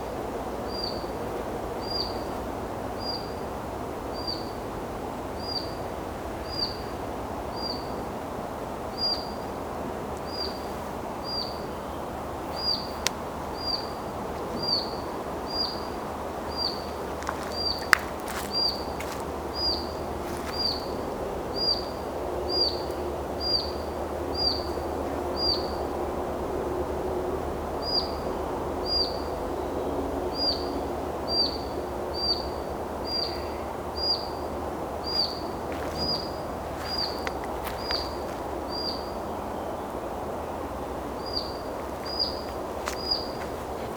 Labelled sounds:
Collared Flycatcher (Ficedula albicollis)
- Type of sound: alarm call